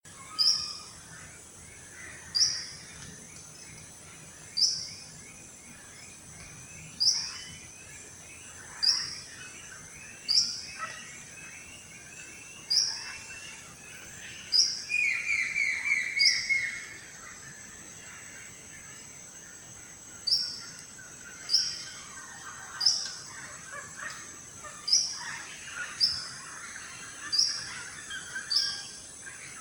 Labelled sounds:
Black-capped Pygmy Tyrant (Myiornis atricapillus)
- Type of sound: song
- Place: Pipeline Road, Soberania National Park, Panama
- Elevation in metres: 70
- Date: 2020-07-16 07:19